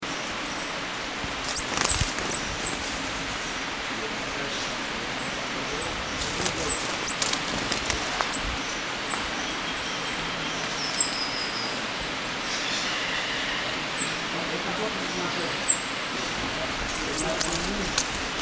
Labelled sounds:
Western Spindalis (Spindalis zena)
- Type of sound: call
- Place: Soroa, Artemisa, Cuba
- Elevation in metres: 220
- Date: 2018-01-07 08:00
- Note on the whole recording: Group feeding on ficus